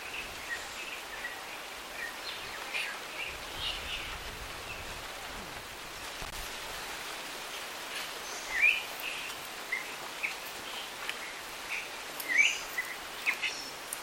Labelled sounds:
Grey Friarbird (Philemon kisserensis)
- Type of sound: call